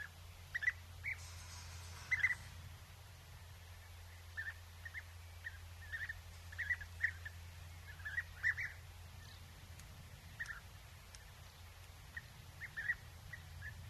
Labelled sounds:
European Bee-eater (Merops apiaster)